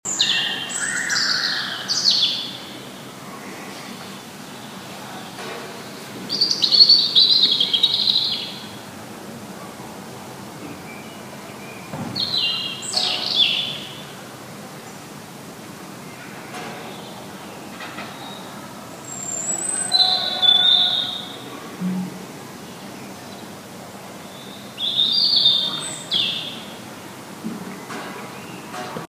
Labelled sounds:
European Robin (Erithacus rubecula)
- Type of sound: song
- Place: Köln, Köln, Nordrhein-Westfalen, Germany
- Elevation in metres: 50
- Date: 2018-04-20 06:30